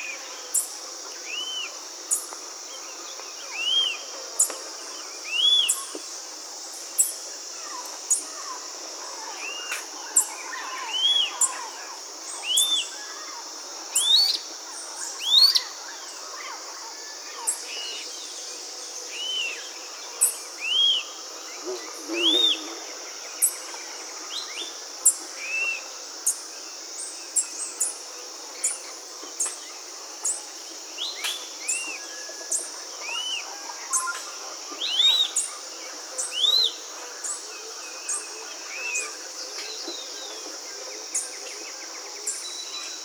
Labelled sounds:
Zimmer's Flatbill (Tolmomyias assimilis)
- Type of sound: song